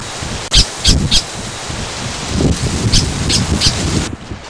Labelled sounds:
Yellow Oriole (Icterus nigrogularis)
- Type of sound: call
- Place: Caño Colorado, Monagas 0 -, Venezuela
- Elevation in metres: 20
- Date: 1994-03-12